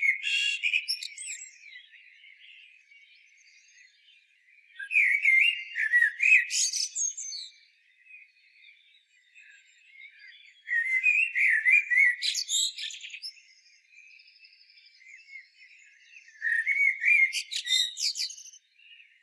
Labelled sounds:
Common Blackbird (Turdus merula)
- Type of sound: song